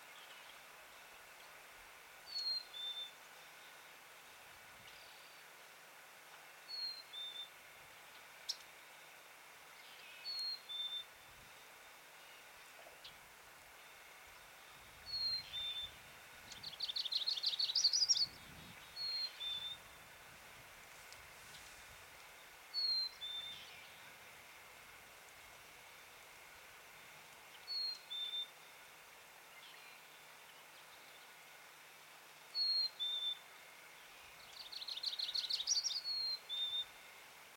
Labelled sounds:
Audubon's Warbler (Setophaga auduboni)